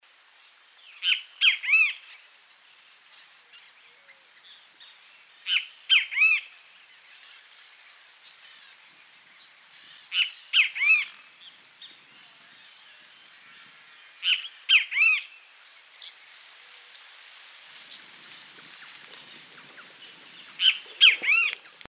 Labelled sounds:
Great Kiskadee (Pitangus sulphuratus)
- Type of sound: call
- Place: Estancia El Cutal, Beni Dept, Bolivia
- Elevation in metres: 150
- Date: 2013-09-06 14:30
- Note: Natural calls from a bird perched about 15m up in trees in ranch house compound